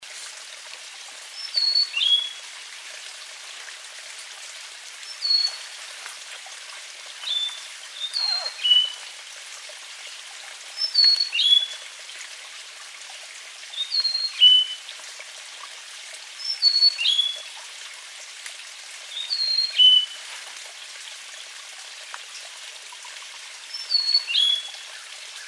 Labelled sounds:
Slaty-backed Nightingale-Thrush (Catharus fuscater)
- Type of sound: song
- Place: ECOAN Lodge, Abra Patricia, San Martin, Peru
- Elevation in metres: 2000
- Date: 2013-06-29 17:30